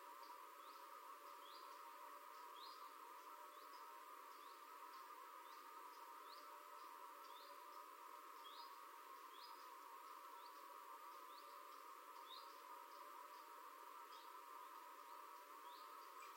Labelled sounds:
Eurasian Blackcap (Sylvia atricapilla)